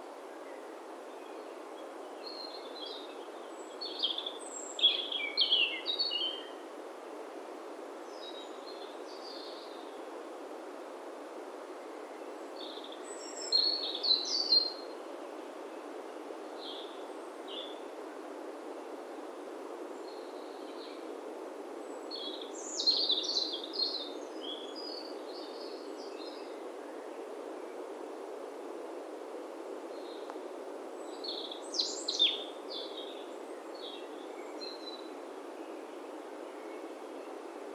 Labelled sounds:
European Robin (Erithacus rubecula)
- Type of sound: song